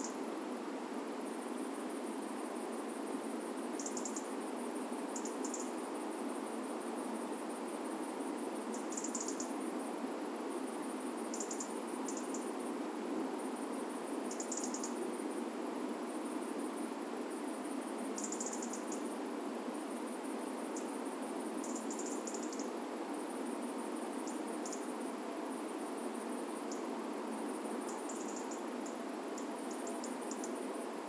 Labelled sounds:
European Robin (Erithacus rubecula)
- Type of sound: call